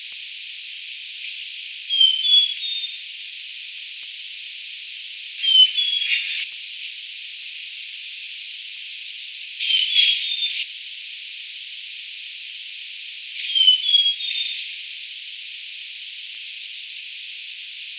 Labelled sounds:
Large Niltava (Niltava grandis)
- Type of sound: song
- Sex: male
- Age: adult
- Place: Below Bompu Camp Eaglenest WLS, India
- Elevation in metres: 1300
- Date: 2024-02-20 10:30